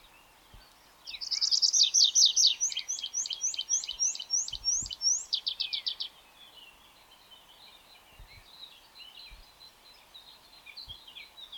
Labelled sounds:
Tree Pipit (Anthus trivialis)
- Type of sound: song
- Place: Saint-Hilaire-la-Treille, Haute-Vienne, Nouvelle-Aquitaine, France
- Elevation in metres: 320
- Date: 2019-05-10 07:07